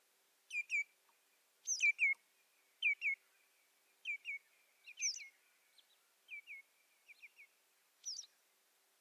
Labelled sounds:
Common Greenshank (Tringa nebularia)
- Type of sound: flight call
- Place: Molozew Dune Reserve, Gmina Jabłonna Lacka (near Mołożew-Wieś), Sokołów County, Masovian Voivodeship, Poland
- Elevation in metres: 110
- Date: 2023-07-21 05:30
- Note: river